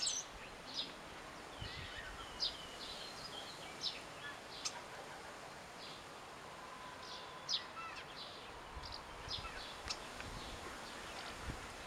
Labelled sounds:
Common Starling (Sturnus vulgaris)
- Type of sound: song